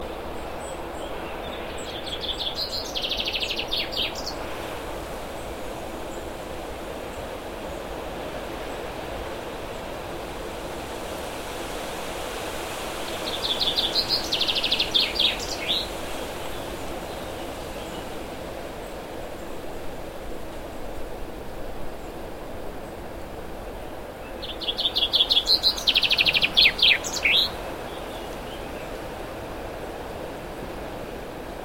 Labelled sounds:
Common Chaffinch (Fringilla coelebs)
- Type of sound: song
- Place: Oostvoorne, Zuid-holland, Netherlands
- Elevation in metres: 0
- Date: 2011-05-01 12:15